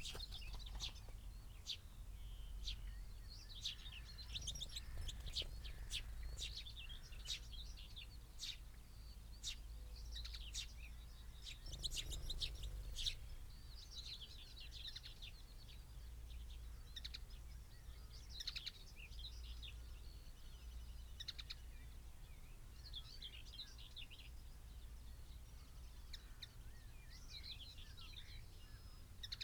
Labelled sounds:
Common Whitethroat (Curruca communis)
- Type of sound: song